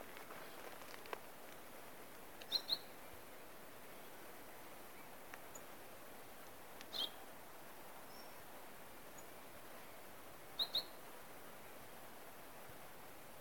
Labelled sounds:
Yellow-throated Euphonia (Euphonia hirundinacea)
- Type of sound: call